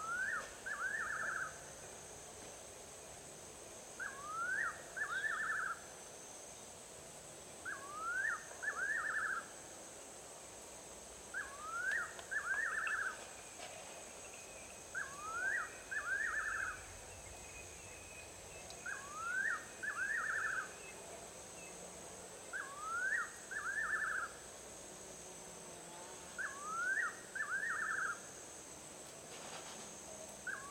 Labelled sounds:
Fiery-necked Nightjar (Caprimulgus pectoralis)
- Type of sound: song